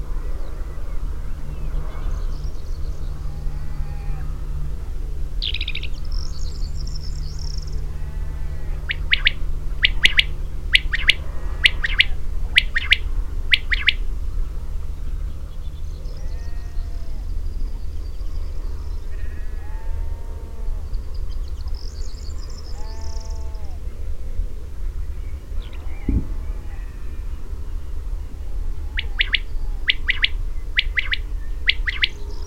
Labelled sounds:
Common Quail (Coturnix coturnix)
- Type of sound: call